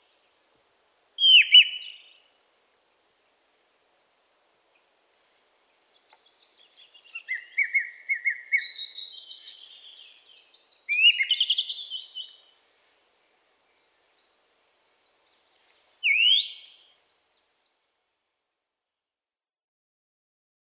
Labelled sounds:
Song Thrush (Turdus philomelos)
- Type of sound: song